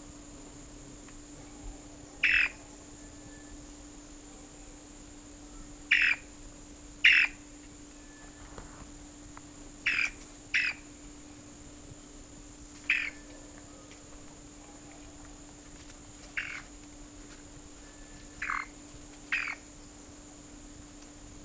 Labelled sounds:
Russet-crowned Crake (Rufirallus viridis)
- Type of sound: call
- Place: Noel Kempff Mercado National Park, Los Fierros, Bolivia
- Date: 2002-11-26 18:00
- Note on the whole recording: Certainty: 99%. Distance to mike: 5 m. Response to playback. Bird approached on playback. series of calls before and then after playback; approached but not seen. Habitat: Evergreen lowland forest, Roadside, Secondary growth. Ref: NKM12A29,40